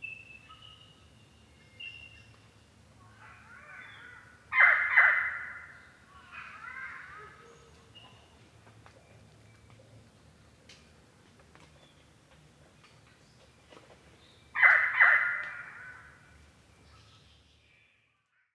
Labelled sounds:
Pied Currawong (Strepera graculina)
- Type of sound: song